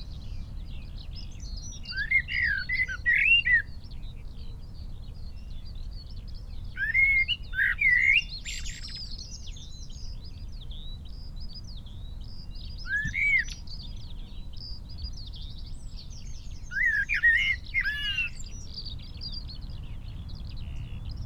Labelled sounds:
Common Blackbird (Turdus merula)
- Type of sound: song